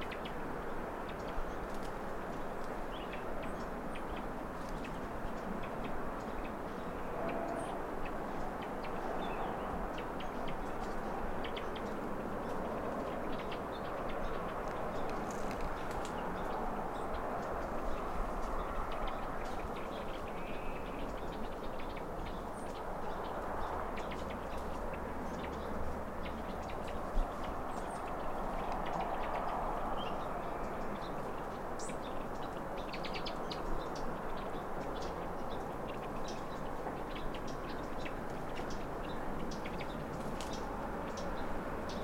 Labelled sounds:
Hermit Thrush (Catharus guttatus)
- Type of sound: call